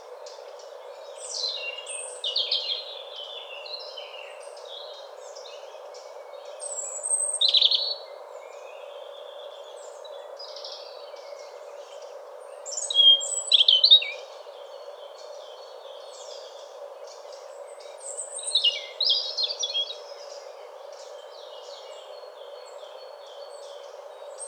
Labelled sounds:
European Robin (Erithacus rubecula)
- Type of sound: song